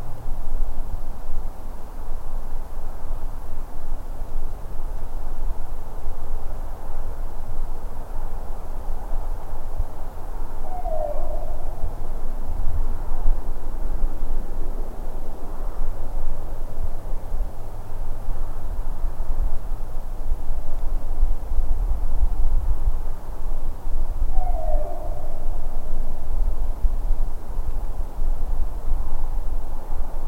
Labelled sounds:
Barred Owl (Strix varia)
- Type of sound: call